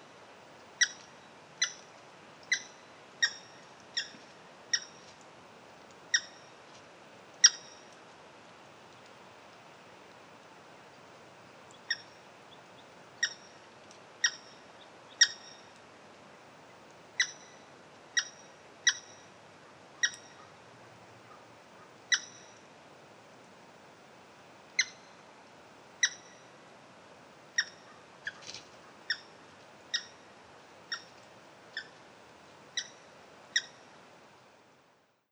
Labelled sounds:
Grey-headed Woodpecker (Picus canus)
- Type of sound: call